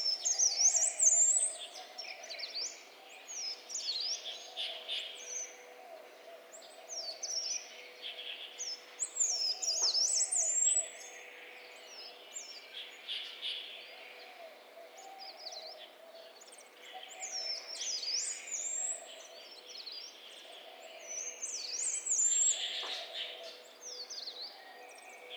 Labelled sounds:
Yellow-browed Warbler (Phylloscopus inornatus)